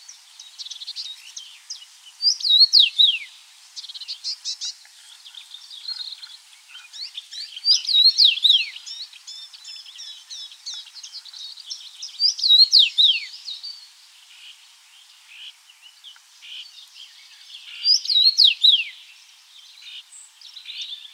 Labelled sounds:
Common Rosefinch (Carpodacus erythrinus)
- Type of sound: song